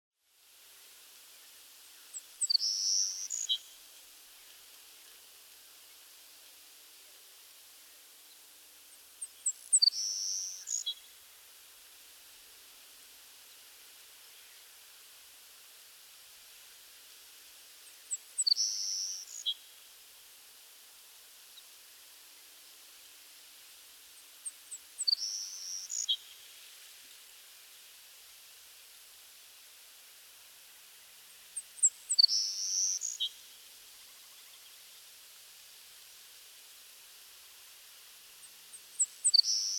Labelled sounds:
Savannah Sparrow (Passerculus sandwichensis)
- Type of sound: song
- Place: Rice Lake NWR, Aitkin County, Minnesota, United States
- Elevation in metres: 380
- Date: 2011-05-26 19:51